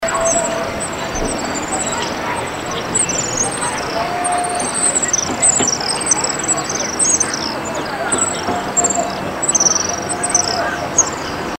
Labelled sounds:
Little Swift (Apus affinis)
- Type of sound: call
- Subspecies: aerobates
- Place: Hotel Mondial, Bamenda, Cameroon
- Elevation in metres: 1300
- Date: 2012-04-03
- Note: large group circling before dusk